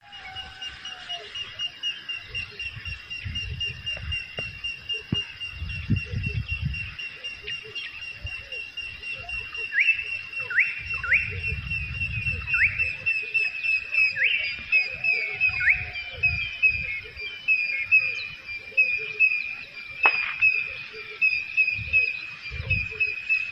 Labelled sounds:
African Grey Hornbill (Lophoceros nasutus)
- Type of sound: call
- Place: Mandegee farm, oloitoktok, Kenya
- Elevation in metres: 1500
- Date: 2020-11-11 8:26